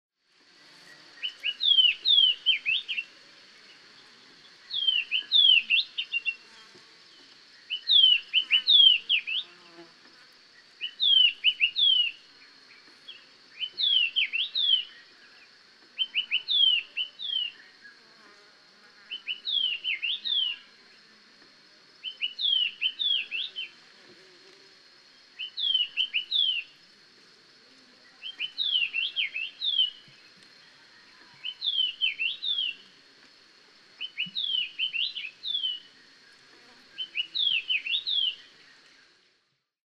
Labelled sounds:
White-browed Scrub Robin (Cercotrichas leucophrys)